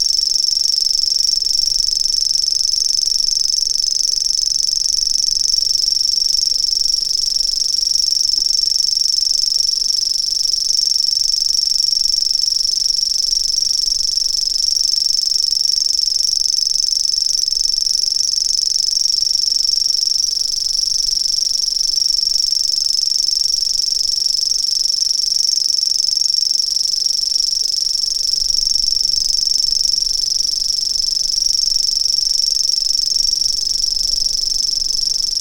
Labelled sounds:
Common Grasshopper Warbler (Locustella naevia)
- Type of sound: song